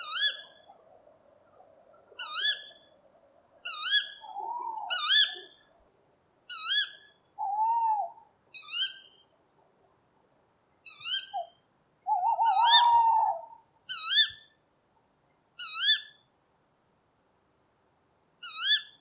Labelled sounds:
Tawny Owl (Strix aluco)